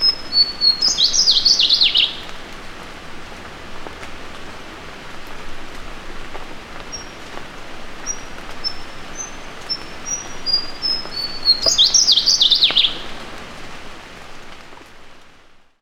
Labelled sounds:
Slaty-bellied Tesia (Tesia olivea)
- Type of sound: song